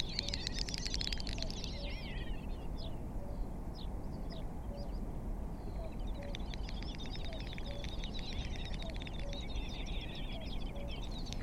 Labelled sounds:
Great Snipe (Gallinago media)